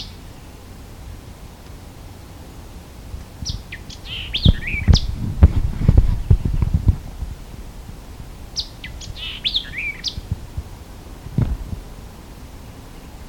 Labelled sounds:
White-eyed Vireo (Vireo griseus)
- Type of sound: song
- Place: Kountze, Hardin County, Texas, United States
- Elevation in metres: 30
- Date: 1999-03-17 07:30